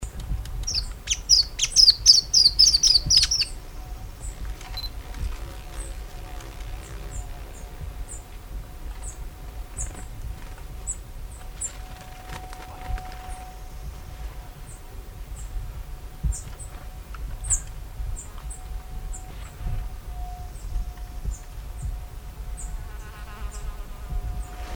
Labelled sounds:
Chestnut-bellied Flowerpiercer (Diglossa gloriosissima)
- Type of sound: song
- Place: Parque Natural Tatama, Colombia
- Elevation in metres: 2400
- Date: 2013-03-26 06:30